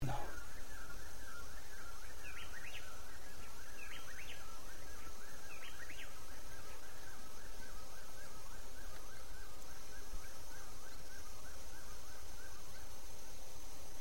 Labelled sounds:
Gorgeted Wood Quail (Odontophorus strophium)
- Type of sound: call
- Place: El Talisman, San Vicente, Yariguies, Santander, Colombia
- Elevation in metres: 2000
- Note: This is the recording used in the article re discovery of a viable population for this CR species in Cotinga 23 (2005): 74-77